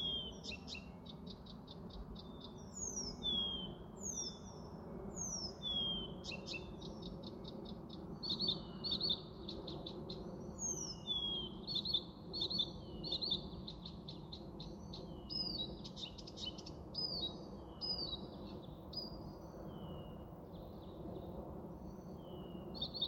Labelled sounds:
Blyth's Reed Warbler (Acrocephalus dumetorum)
- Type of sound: song